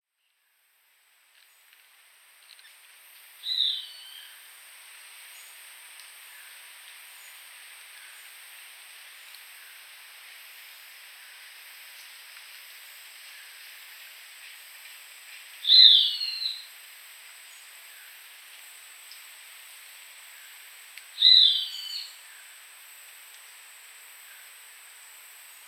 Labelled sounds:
Roadside Hawk (Rupornis magnirostris)
- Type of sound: song
- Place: Sendero de El Valle, Colombia
- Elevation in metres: 20
- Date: 2022-07-21 11:17